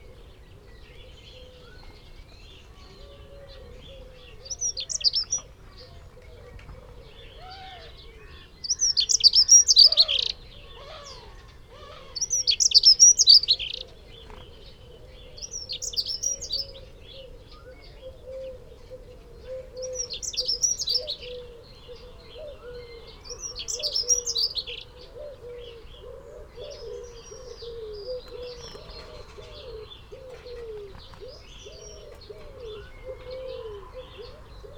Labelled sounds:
Dunnock (Prunella modularis)
- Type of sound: song
- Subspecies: modularis
- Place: Ryedale District (near Helperthorpe), North Yorkshire, England, United Kingdom
- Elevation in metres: 80
- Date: 2019-03-09 06:37
- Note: Dunnock song ... not filtered ... pre-amped mics in SASS ... taken from extended recording